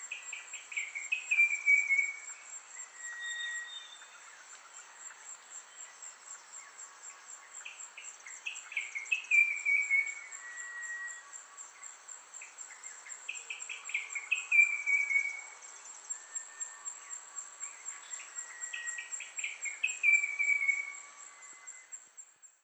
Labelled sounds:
Puvel's Illadopsis (Illadopsis puveli)
- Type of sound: song